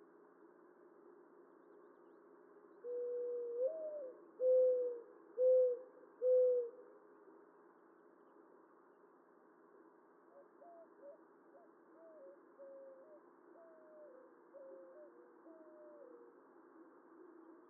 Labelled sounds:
Mourning Dove (Zenaida macroura)